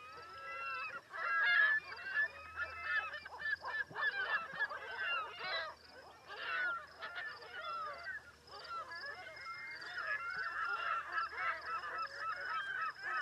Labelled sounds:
California Gull (Larus californicus)
- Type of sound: call